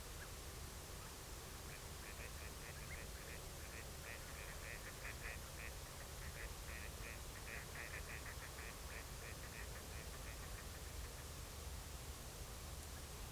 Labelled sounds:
Gadwall (Mareca strepera)
- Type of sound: flight call, nocturnal flight call
- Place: Tjele, Viborg Municipality, Central Denmark Region, Denmark
- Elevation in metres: 10
- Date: 2022-04-16 22:30